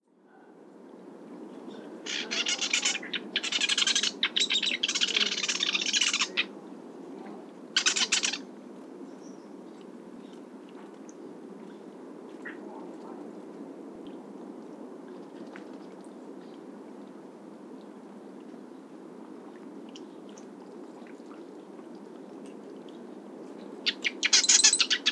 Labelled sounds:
Marsh Wren (Cistothorus palustris)
- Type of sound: song
- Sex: male
- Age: adult
- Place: Oso Flaco Lake, Nipomo, California, United States
- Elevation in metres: 0
- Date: 2020-08-25 09:14
- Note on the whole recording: Bird heard in reeds at west end of and below boardwalk. (Sennheiser ME62 omni mic, 24 inch Roché parabola, Marantz PMD 661) Foggy, 63 deg F